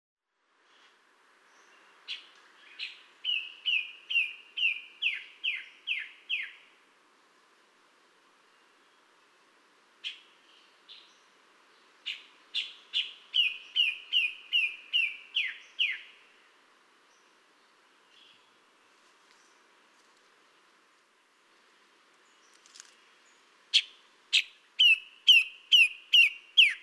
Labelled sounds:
Sharpe's Greenbul (Phyllastrephus alfredi)
- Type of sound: song
- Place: Chowo forest, Nyika NP, Zambia
- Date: 2017-12-09 06:00